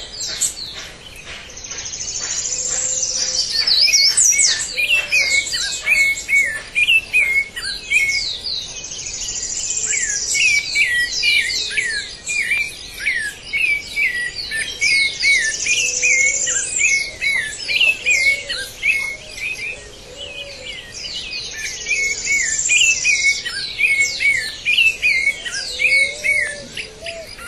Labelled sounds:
Rufous-bellied Thrush (Turdus rufiventris)
- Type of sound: song